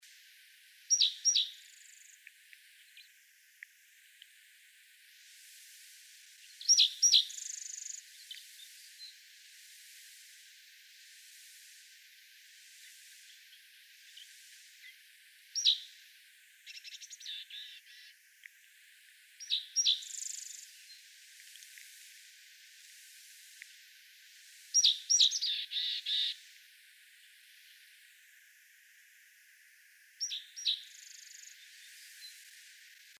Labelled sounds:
Spotted Towhee (Pipilo maculatus)
- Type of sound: song
- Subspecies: montanus
- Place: Telescope Peak, Panamint Mtns., Death Valley N.P., Inyo, California, United States
- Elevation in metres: 2200
- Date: 1995-05-20
- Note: introductory, some with very faint terminal trills